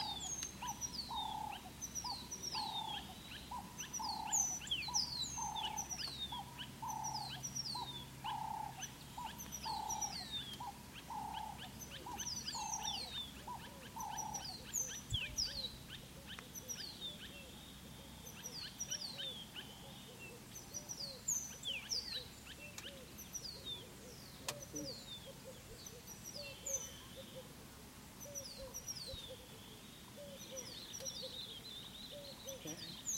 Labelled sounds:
Swallow-tailed Bee-eater (Merops hirundineus)
- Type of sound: song
- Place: Port Alfred, Western District, Eastern Cape, South Africa
- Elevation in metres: 90
- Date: 2015-05-28 03:00